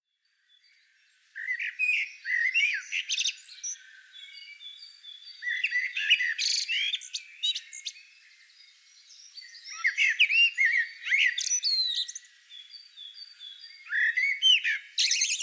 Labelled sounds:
Common Blackbird (Turdus merula)
- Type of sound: song
- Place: Essen-Fischlaken, Ruhrgebiet, Nordrhein-Westfalen, Germany
- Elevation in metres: 130
- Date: 2018-03-25 07:18